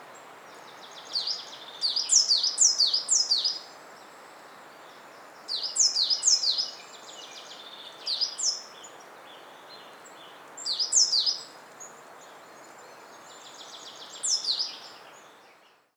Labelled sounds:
Coal Tit (Periparus ater)
- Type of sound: song